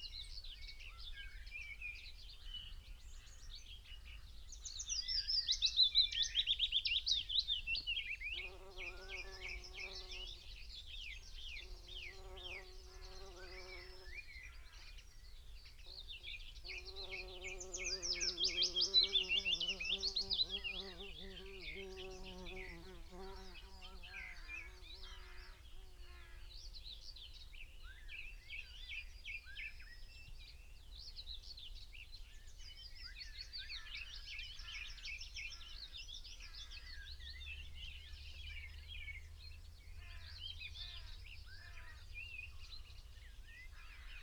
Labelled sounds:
Willow Warbler (Phylloscopus trochilus)
- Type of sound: song